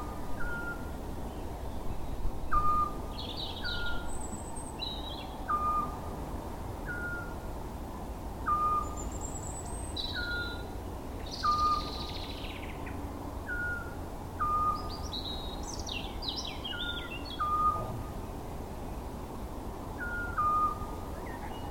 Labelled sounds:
Eurasian Scops Owl (Otus scops)
- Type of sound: song